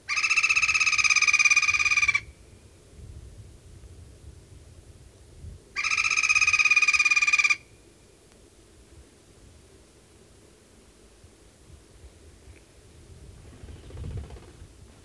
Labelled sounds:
Andean Flicker (Colaptes rupicola)